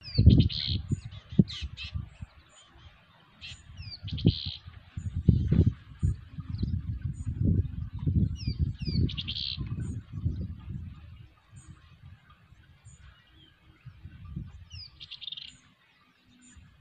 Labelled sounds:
Rattling Cisticola (Cisticola chiniana)
- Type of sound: song
- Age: adult
- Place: Oldonyosambu, Arusha, Tanzania
- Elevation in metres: 1800
- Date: 2020-12-17 11:11